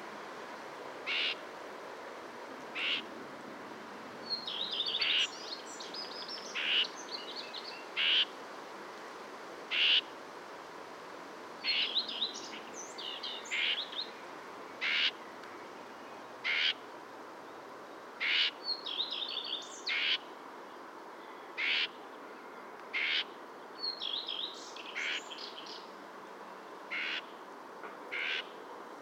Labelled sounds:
Common Whitethroat (Curruca communis)
- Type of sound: call